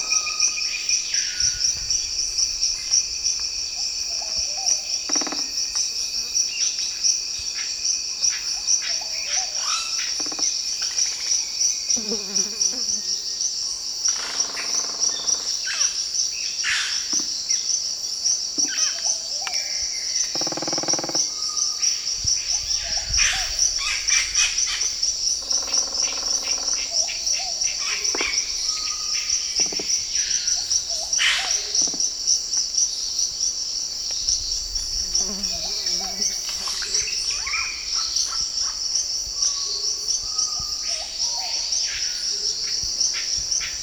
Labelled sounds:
Chestnut Woodpecker (Celeus elegans)
- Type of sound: drumming